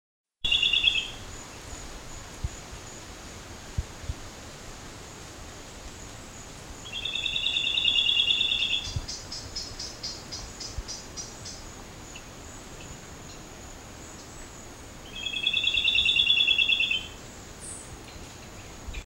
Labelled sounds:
Trilling Gnatwren (Ramphocaenus melanurus)
- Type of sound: song
- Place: Surama Ecolodge, Guyana
- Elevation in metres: 100
- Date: 2012-01-12 11:00
- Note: Surama Ecolodge